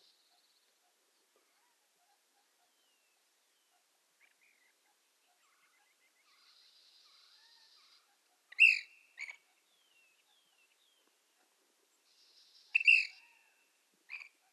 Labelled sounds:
Ash-throated Flycatcher (Myiarchus cinerascens)